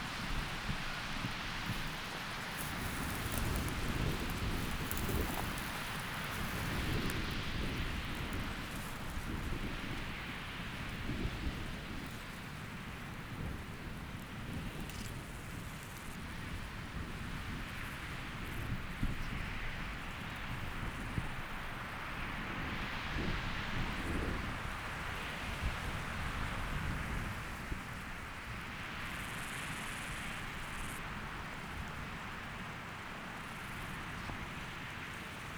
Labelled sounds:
Omocestus minutus
- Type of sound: calling song